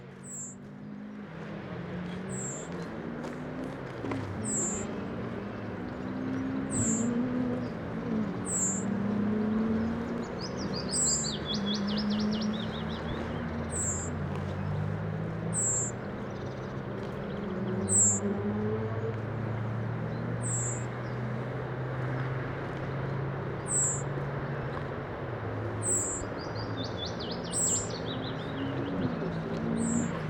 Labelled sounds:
Yellowhammer (Emberiza citrinella)
- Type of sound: call
- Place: Crail, Fife, Scotland, United Kingdom
- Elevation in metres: 10
- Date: 2023-05-06 13:00